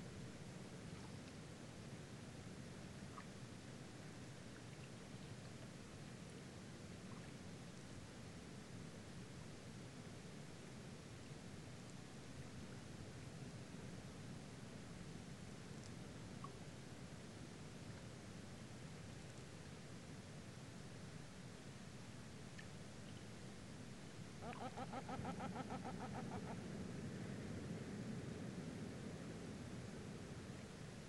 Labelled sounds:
Common Shelduck (Tadorna tadorna)
- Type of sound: nocturnal flight call